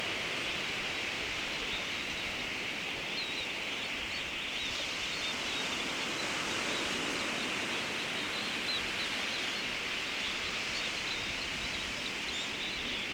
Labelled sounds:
Dunlin (Calidris alpina)
- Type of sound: call
- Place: 8th Street Jetty, Avalon, Cape May County, New Jersey, United States
- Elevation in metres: 0
- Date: 2017-01-19 12:24